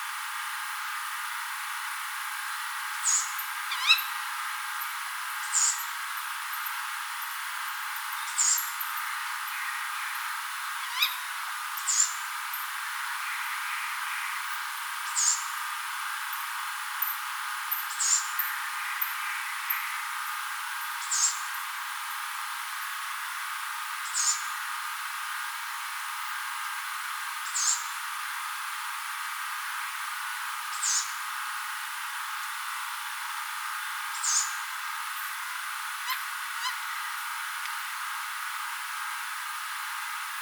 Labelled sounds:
Tawny Owl (Strix aluco)